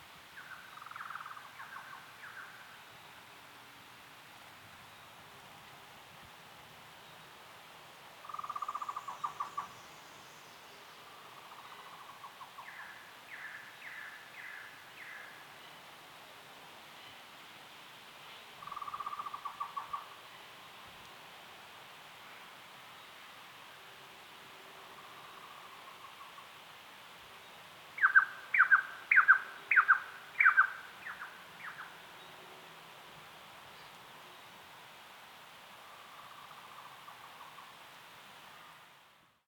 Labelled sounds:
Yellow-throated Honeyeater (Nesoptilotis flavicollis)
- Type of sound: call